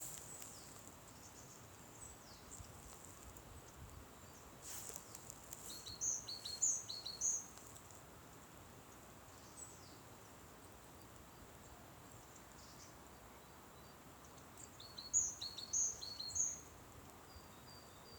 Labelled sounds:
Great Tit (Parus major)
- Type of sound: song
- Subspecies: major
- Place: Gmina Porąbka (near Kęty), Oświęcim County, Lesser Poland Voivodeship, Poland
- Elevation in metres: 280
- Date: 2024-02-18 12:57